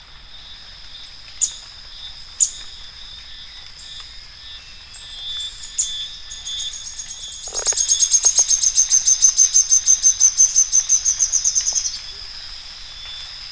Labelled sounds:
Red-faced Spinetail (Cranioleuca erythrops)